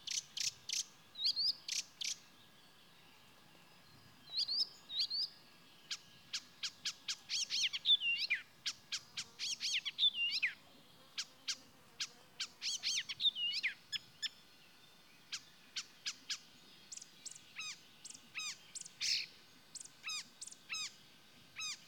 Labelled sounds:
Icterine Warbler (Hippolais icterina)
- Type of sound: song